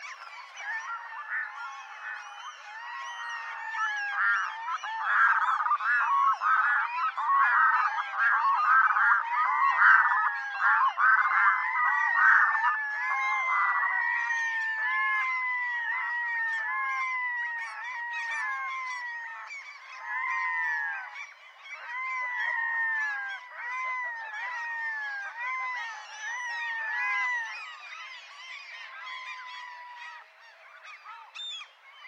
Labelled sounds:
Red-throated Loon (Gavia stellata)
- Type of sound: call, song
- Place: Lake Prestvannet, Tromsø, Troms, Norway
- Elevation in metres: 100
- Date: 2016-05-22 09:00
- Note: Zoom H5, Telinga stereo parabolic on tripod